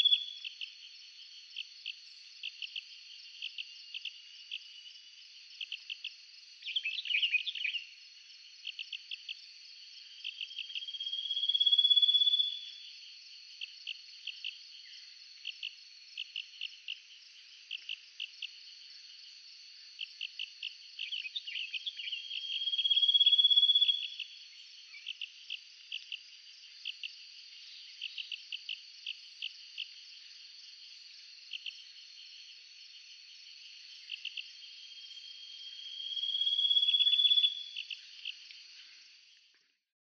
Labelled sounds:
Trilling Cisticola (Cisticola woosnami)
- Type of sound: song